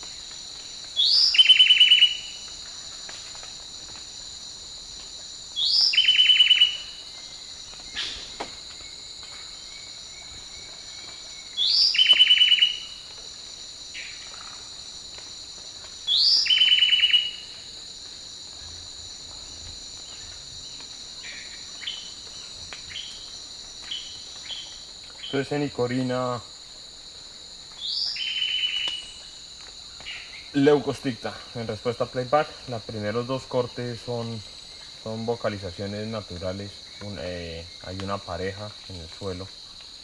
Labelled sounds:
White-breasted Wood Wren (Henicorhina leucosticta)
- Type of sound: song